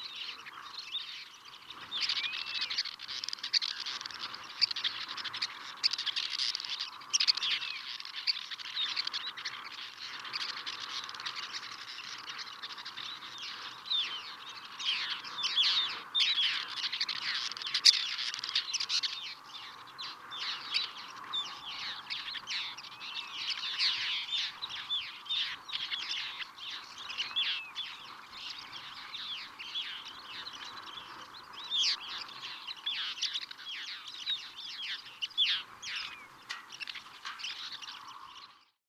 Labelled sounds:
South African Cliff Swallow (Petrochelidon spilodera)
- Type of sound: call